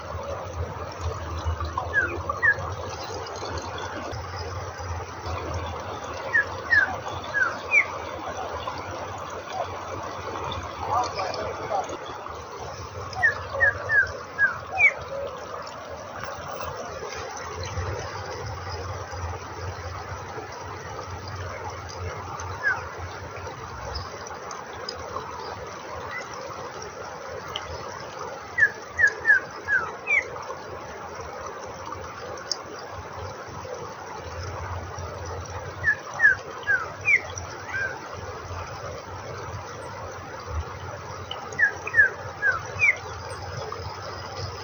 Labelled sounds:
Spot-winged Grosbeak (Mycerobas melanozanthos)
- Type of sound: call
- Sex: female
- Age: adult
- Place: Lahaul and Spiti (near Sissu), Mandi Division, Himachal Pradesh, India
- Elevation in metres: 3100
- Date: 2023-06-09 07:00